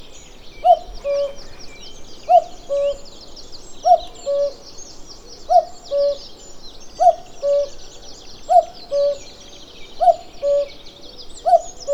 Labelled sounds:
Common Cuckoo (Cuculus canorus)
- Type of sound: song
- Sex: male
- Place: Porth Hellick, St Mary's, Isles of Scilly, England, United Kingdom
- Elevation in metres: 10
- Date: 2016-05-22 06:47